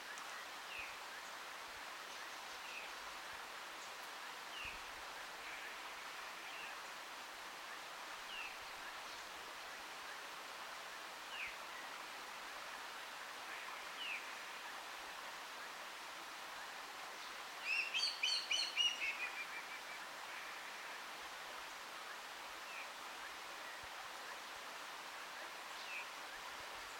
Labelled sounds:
Veery (Catharus fuscescens)
- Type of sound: call
- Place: Upper Walker Creek, Yavapai County, Arizona, United States
- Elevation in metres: 1200
- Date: 2022-06-01 05:30
- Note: Bird was 125 feet or so from down in a wooded riparian creek near running water. It was dawn and never saw the bird. A Veery is especially rare for Arizona so recordings leading to the ID will help. The bird is frequenting an area under a Common Black Hawk nest. The riparian canyon is in the juniper habitat